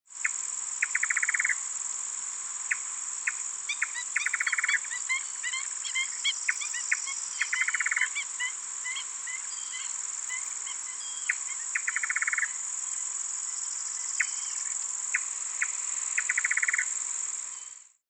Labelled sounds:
Indian Nightjar (Caprimulgus asiaticus)
- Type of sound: song
- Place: Yala National Park, Sri Lanka
- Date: 2016-03-26 18:00